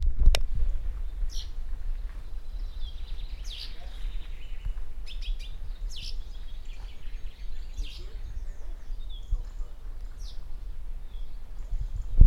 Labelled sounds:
Common Chaffinch (Fringilla coelebs)
- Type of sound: call, song
- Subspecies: moreletti
- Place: Azores, Portugal
- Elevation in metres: 750
- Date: 2018-06-16 10:00